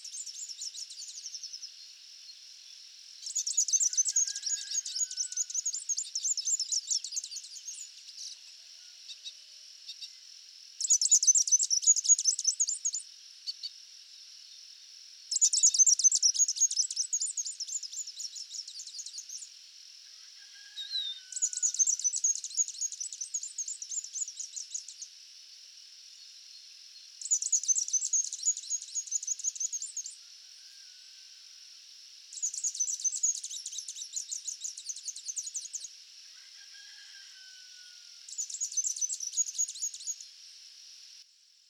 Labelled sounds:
Cinnamon-bellied Flowerpiercer (Diglossa baritula)
- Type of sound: song